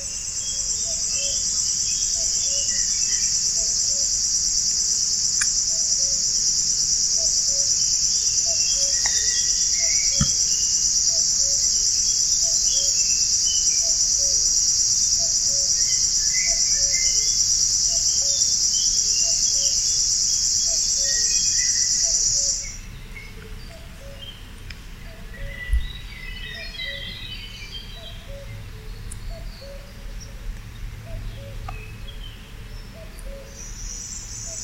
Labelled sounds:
River Warbler (Locustella fluviatilis)
- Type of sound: song